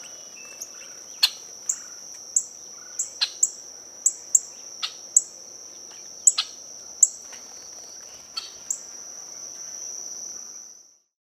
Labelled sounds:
Northern Cardinal (Cardinalis cardinalis)